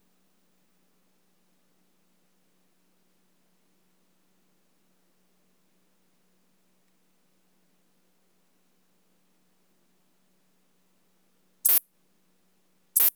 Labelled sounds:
Alpine Saddle-backed Bush-cricket (Ephippiger terrestris)
- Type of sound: calling song